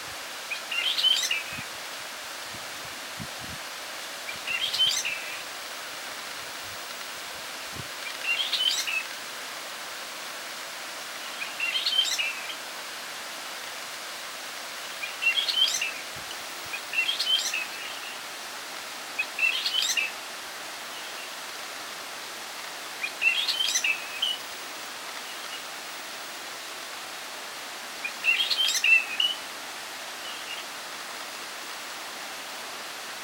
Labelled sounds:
Reunion Bulbul (Hypsipetes borbonicus)
- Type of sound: call